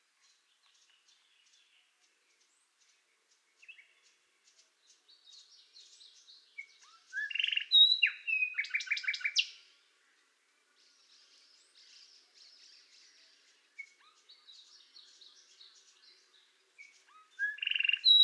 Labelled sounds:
Sinaloa Wren (Thryophilus sinaloa)